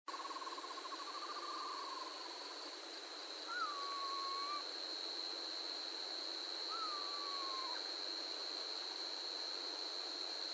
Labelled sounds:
Eastern Screech Owl (Megascops asio)
- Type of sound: call
- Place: Bentsen-Rio Grande SP, Texas, United States
- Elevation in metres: 60
- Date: 1991-07-28
- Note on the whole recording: Trills and single-note cries from several bird (family group?). In Prosopis woodland around camping loop